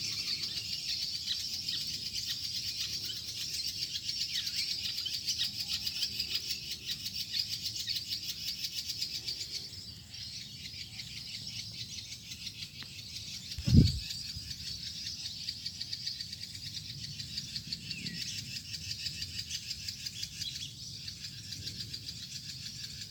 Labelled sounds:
Bar-breasted Honeyeater (Ramsayornis fasciatus)
- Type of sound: call